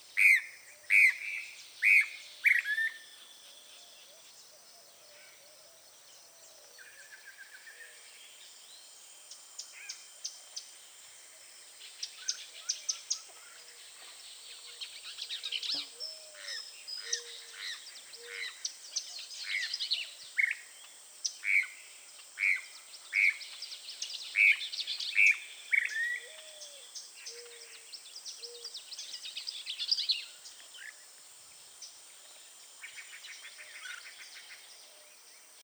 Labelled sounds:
Brown-crested Flycatcher (Myiarchus tyrannulus)